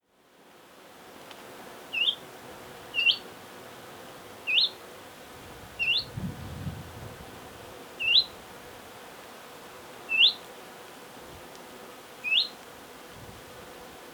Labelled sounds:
Willow Warbler (Phylloscopus trochilus)
- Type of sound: call
- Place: Hoya de Huesca/Plana de Uesca (near Agüero), Huesca, Aragón, Spain
- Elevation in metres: 650
- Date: 2021-04-07 13:30